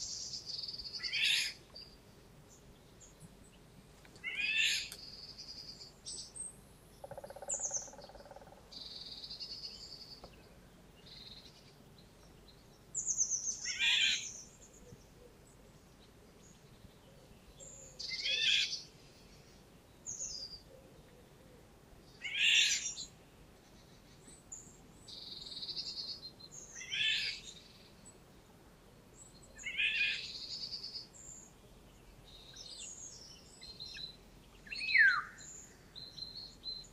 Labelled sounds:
Eurasian Golden Oriole (Oriolus oriolus)
- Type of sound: call